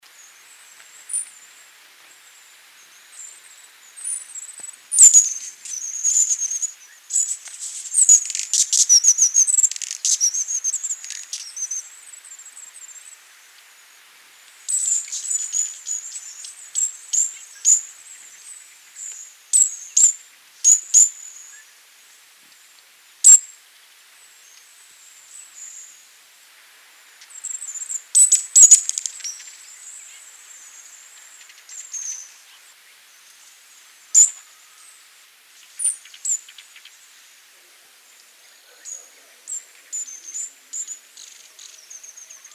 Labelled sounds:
Green-backed Firecrown (Sephanoides sephaniodes)
- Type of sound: call
- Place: Parque Nacional La Campana, sector Cajón Grande, Olmué, Quillota, Valparaíso., Chile
- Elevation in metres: 420
- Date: 2022-07-11 10:11
- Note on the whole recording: DCB 846-2a, near the food source